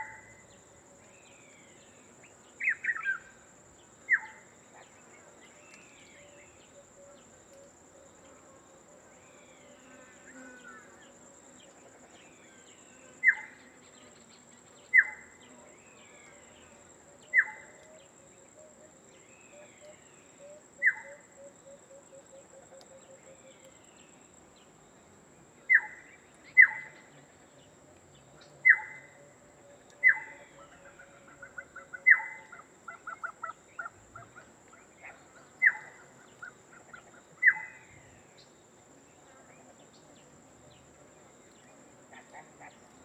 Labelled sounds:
Black-headed Oriole (Oriolus larvatus)
- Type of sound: call